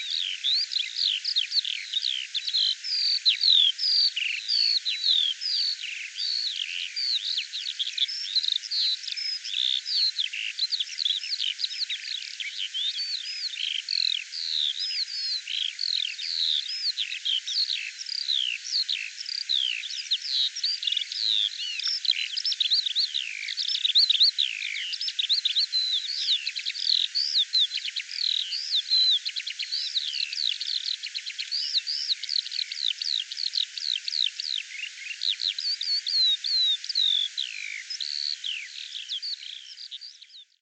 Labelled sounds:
Calandra Lark (Melanocorypha calandra)
- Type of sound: song